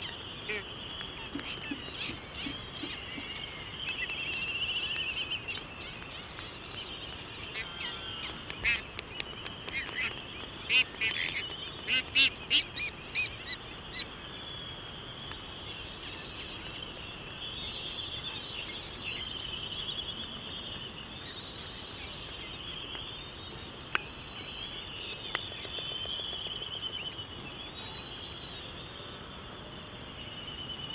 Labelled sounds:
Laysan Albatross (Phoebastria immutabilis)
- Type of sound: call